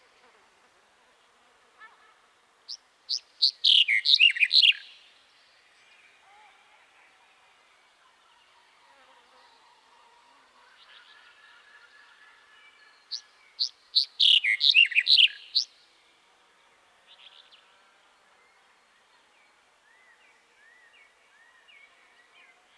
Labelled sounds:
Black-headed Bunting (Emberiza melanocephala)
- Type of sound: song
- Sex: male
- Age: adult
- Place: Lesvos, North Aegean Region, Decentralized Administration of the Aegean, Greece
- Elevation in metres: 30
- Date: 2023-05-04 13:42